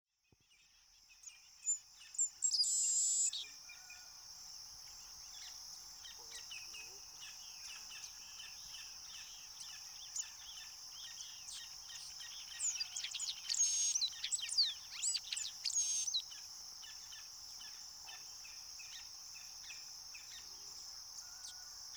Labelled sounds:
White-browed Blackbird (Leistes superciliaris)
- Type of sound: song
- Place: Guaratiba, Rio de Janeiro, RJ, Brazil
- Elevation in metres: 10
- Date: 2020-11-07 07:19